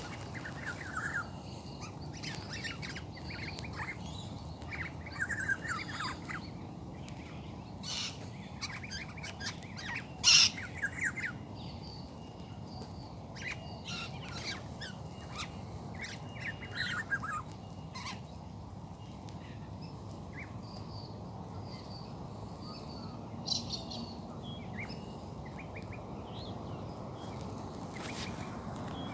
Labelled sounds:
Olive-backed Oriole (Oriolus sagittatus)
- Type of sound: song
- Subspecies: affinis
- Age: adult
- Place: Tiwi, City of Darwin, Northern Territory, Australia
- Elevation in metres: 10
- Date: 2022-10-03 07:30